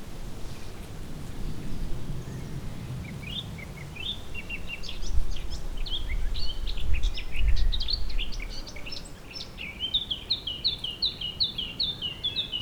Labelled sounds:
Eurasian Blackcap (Sylvia atricapilla)
- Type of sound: song